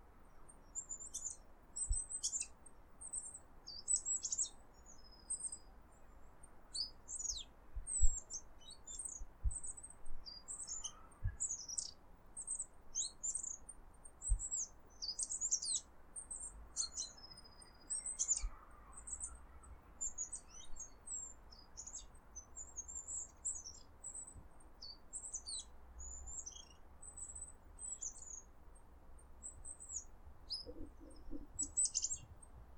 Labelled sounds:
Goldcrest (Regulus regulus)
- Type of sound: song